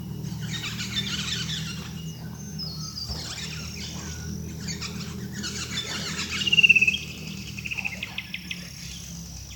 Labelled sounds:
Pale-headed Rosella (Platycercus adscitus)
- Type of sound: call
- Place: Enoggera Dam, Brisbane City, Queensland, Australia
- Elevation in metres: 70
- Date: 2020-06-25 15:44